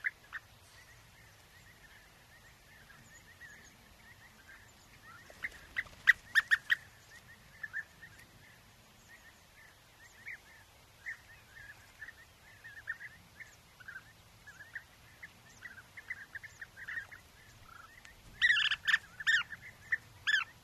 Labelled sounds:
European Bee-eater (Merops apiaster)